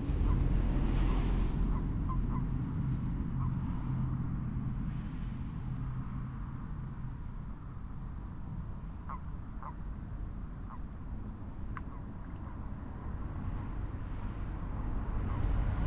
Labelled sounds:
Common Toad (Bufo bufo)
- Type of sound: advertisement call